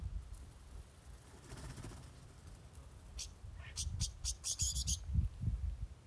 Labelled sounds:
Rosy Starling (Pastor roseus)
- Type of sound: call
- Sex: male
- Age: adult
- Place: Papil, Shetland Islands, Scotland, United Kingdom
- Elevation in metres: 0
- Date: 2023-08-29 14:00
- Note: Calls from vagrant male defending feeding area (including supplied oranges) from Starlings and other local birds